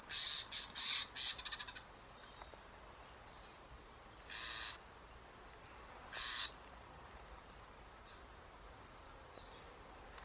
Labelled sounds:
Common Nightingale (Luscinia megarhynchos)
- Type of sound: alarm call
- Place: Margem do Rio Minho, Vila Nova de Cerveira, Viana do Castelo, Portugal
- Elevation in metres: 0
- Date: 2021-08-21 10:05